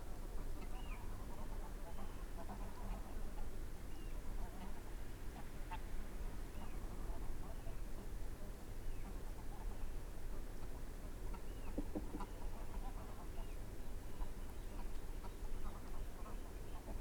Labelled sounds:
Greylag Goose (Anser anser)
- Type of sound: call